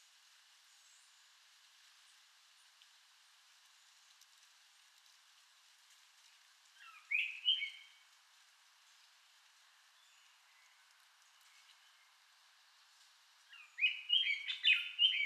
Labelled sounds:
Blue Mockingbird (Melanotis caerulescens)
- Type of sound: song